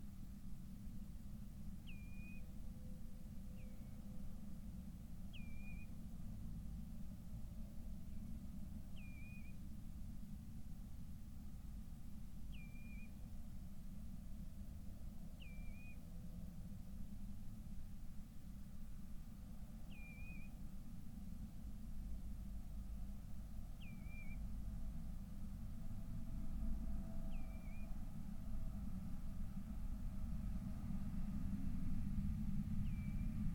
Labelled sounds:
Common Redshank (Tringa totanus)
- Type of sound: nocturnal flight call